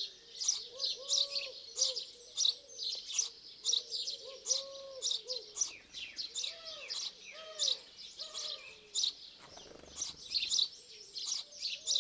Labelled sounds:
Eurasian Tree Sparrow (Passer montanus)